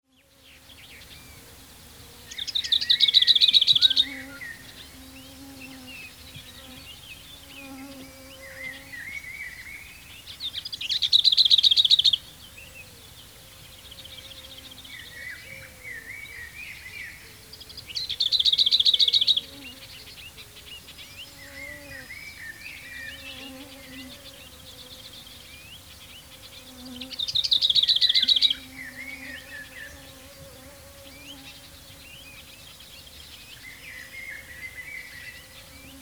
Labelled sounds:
Lesser Whitethroat (Curruca curruca)
- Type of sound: song
- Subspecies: curruca
- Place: Hallands Väderö, Sweden
- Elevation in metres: 5
- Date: 2018-05-15 06:22